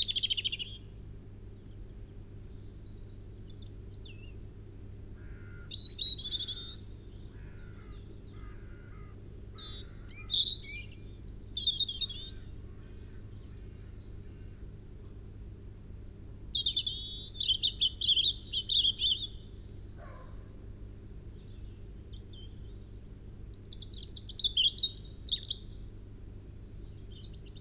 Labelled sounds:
European Robin (Erithacus rubecula)
- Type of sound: song